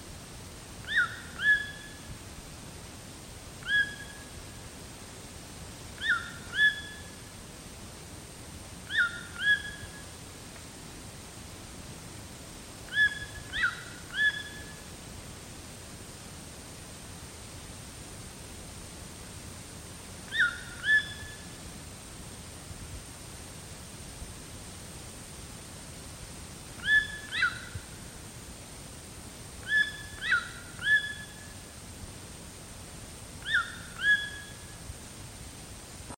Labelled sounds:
White-throated Toucan (Ramphastos tucanus)
- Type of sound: song